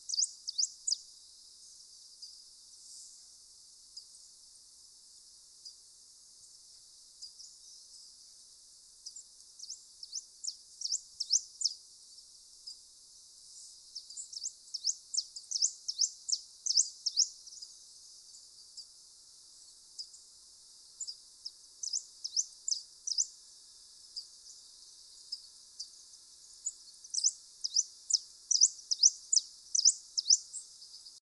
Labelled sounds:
Black-and-rufous Warbling Finch (Poospiza nigrorufa)
- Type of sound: song